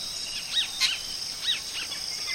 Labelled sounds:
Crested Treeswift (Hemiprocne coronata)
- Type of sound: call
- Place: Palm Garden Hotel, Anuradhapura, North Central Province, Sri Lanka
- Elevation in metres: 110
- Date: 2014-12-09 07:00